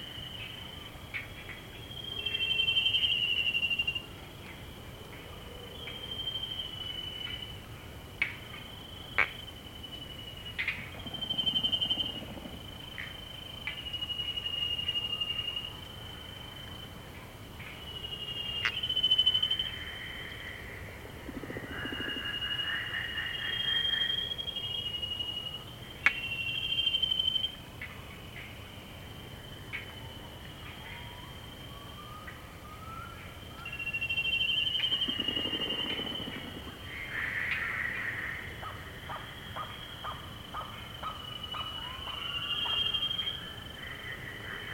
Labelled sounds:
Band-tailed Guan (Penelope argyrotis)
- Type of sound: song